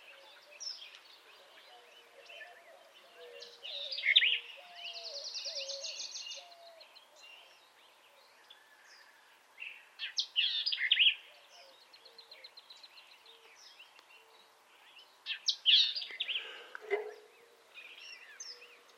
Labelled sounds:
White-eyed Vireo (Vireo griseus)
- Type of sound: song